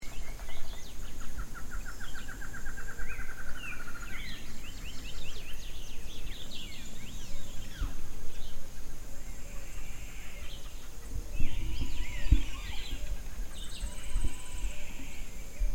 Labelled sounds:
Barred Antshrike (Thamnophilus doliatus)
- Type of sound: song
- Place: Santa Fé de Antioquia, Antioquia, Colombia
- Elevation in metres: 800
- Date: 2017-06-25 07:00
- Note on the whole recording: Longer cut and better recording of the pair as XC435936, but 10 minutes later. Same habitat conditions